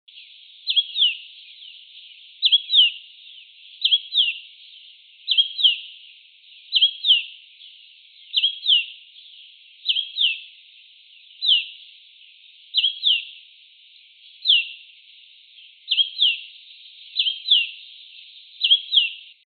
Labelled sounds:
Crimson-backed Tanager (Ramphocelus dimidiatus)
- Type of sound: dawn song
- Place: Gamboa, Colon province, Panama
- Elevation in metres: 80